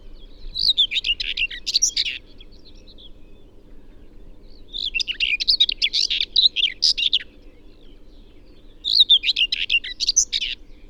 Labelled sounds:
Common Whitethroat (Curruca communis)
- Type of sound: song